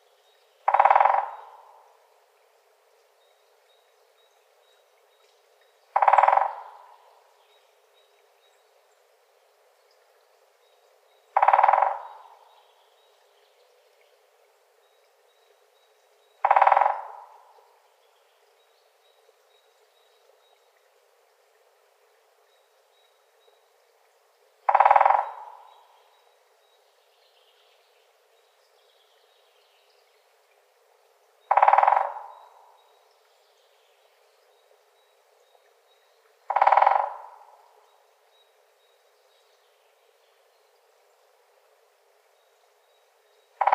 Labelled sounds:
Great Spotted Woodpecker (Dendrocopos major)
- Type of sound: drumming